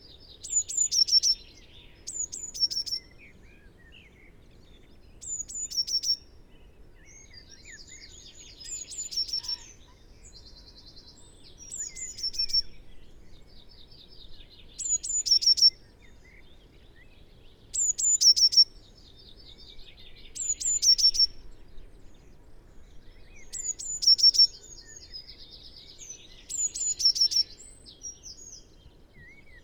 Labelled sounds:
Eurasian Blue Tit (Cyanistes caeruleus)
- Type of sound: song